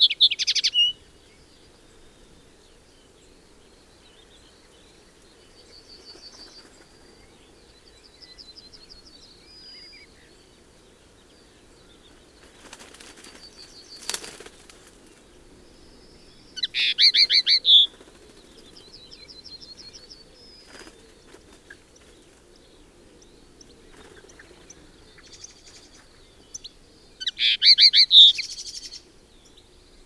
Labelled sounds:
Common Linnet (Linaria cannabina)
- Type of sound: song